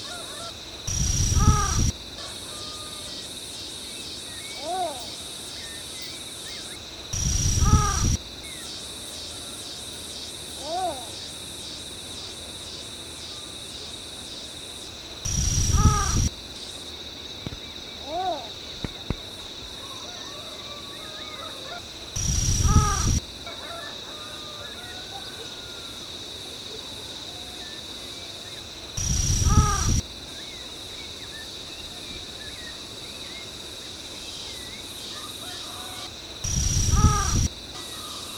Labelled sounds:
Least Bittern (Ixobrychus exilis)
- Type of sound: call